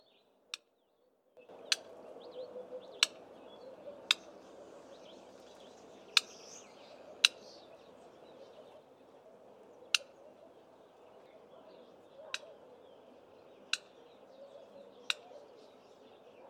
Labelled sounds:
Grey-headed Bushshrike (Malaconotus blanchoti)
- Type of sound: call
- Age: adult
- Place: 12 Willeton Road (near Makhanda), Western District, Eastern Cape, South Africa
- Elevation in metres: 600
- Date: 2022-09-16 11:00
- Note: Bird heard making the 'hedge clipper' type call from a tree in a suburban garden in late winter on a calm, warm day